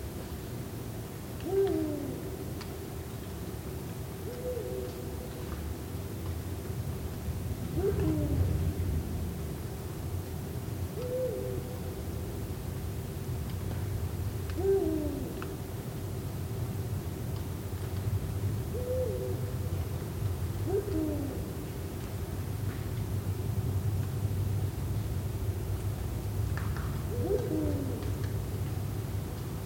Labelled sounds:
Eurasian Eagle-Owl (Bubo bubo)
- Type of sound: song